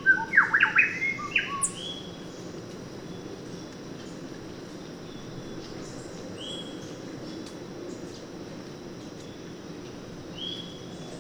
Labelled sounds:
Whiskered Wren (Pheugopedius mystacalis)
- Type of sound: song